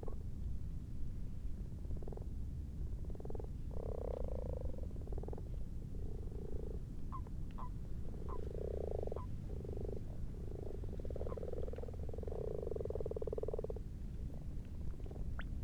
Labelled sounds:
Common Frog (Rana temporaria)
- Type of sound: advertisement call